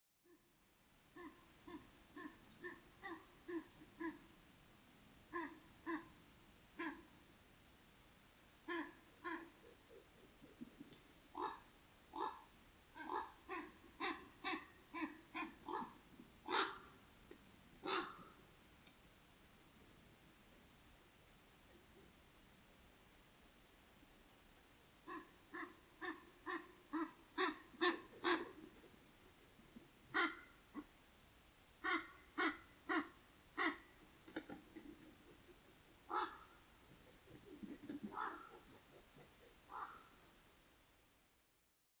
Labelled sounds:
Northern Raven (Corvus corax)
- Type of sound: call
- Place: Gmina Dubeninki (near Czarnowo Średnie), gołdapski, Warmińsko-Mazurskie, Poland
- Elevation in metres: 190
- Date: 2021-03-01 09:30
- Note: Raven by the wildboar carcass hunted by wolves. Temperate mixed forest. Autonomous recorder. Noise reduction